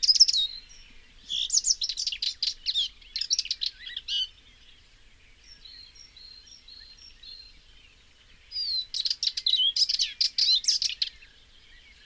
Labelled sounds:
Eastern Subalpine Warbler (Curruca cantillans)